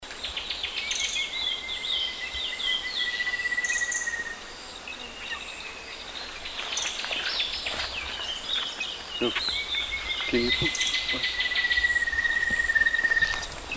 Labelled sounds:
Helmet Vanga (Euryceros prevostii)
- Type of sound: song
- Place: Chez Arol, Masoala NP, Madagascar
- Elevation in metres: 200
- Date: 2013-12-06 07:30